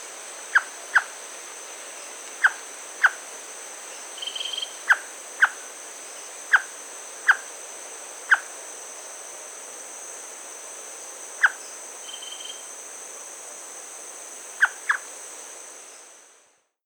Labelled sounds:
White-tailed Trogon (Trogon chionurus)
- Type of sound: call
- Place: Achiote Road, Colón, Panama
- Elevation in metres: 110
- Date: 2019-01-26 16:45